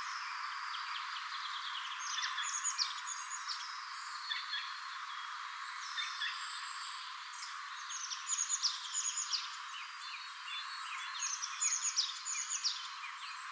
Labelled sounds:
Song Thrush (Turdus philomelos)